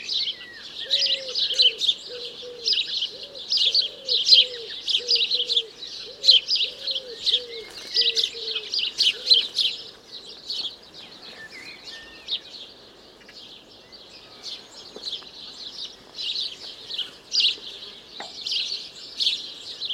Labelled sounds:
House Sparrow (Passer domesticus)